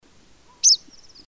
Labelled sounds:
Pallas's Reed Bunting (Emberiza pallasi)
- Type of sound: call
- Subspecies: pallasi
- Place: Bayankhongorijn Khukh Nuur, Mongolia
- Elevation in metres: 3100
- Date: 2013-06-02 07:03